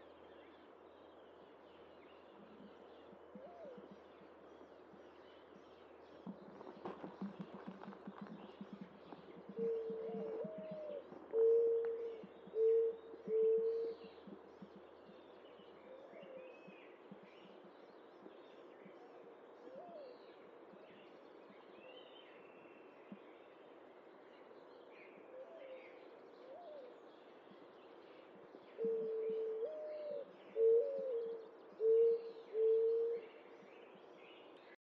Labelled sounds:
Mourning Dove (Zenaida macroura)
- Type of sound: song